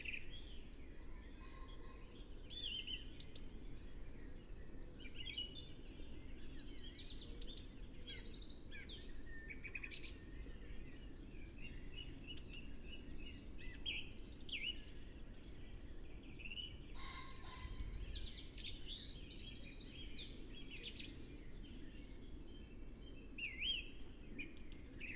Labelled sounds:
Eurasian Blue Tit (Cyanistes caeruleus)
- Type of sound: song
- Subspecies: obscurus
- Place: Ryedale District, (near West Lutton), North Yorkshire, England, United Kingdom
- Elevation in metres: 100
- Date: 2019-04-09 05:51
- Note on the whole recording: Blue tit song ... not filtered ... parabolic ... background noise